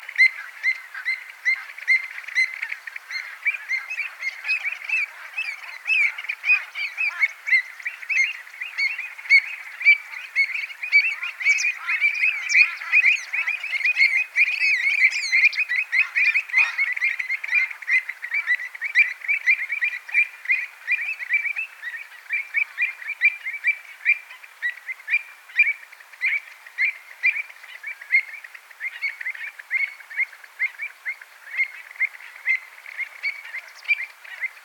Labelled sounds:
Pied Avocet (Recurvirostra avosetta)
- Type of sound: call
- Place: Wallnau Waterfowl Reserve - Fehmarn, Schleswig-Holstein, Germany
- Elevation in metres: 0
- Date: 2017-04-21 06:00
- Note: various calls by a group of birds